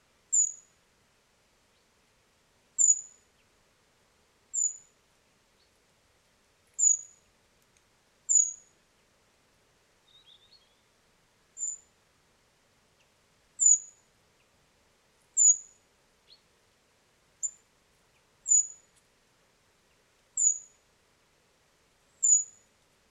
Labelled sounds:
Eurasian Treecreeper (Certhia familiaris)
- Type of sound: call